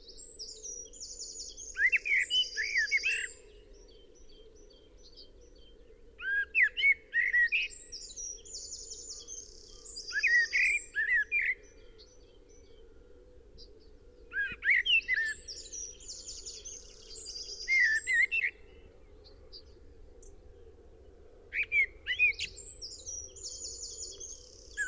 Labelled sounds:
Common Blackbird (Turdus merula)
- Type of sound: song